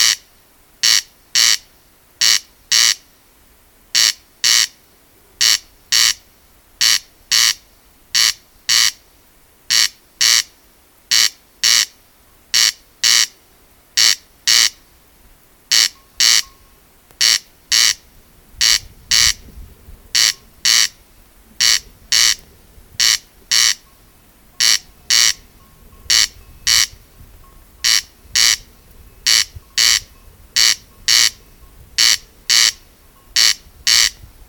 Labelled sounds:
Corn Crake (Crex crex)
- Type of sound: song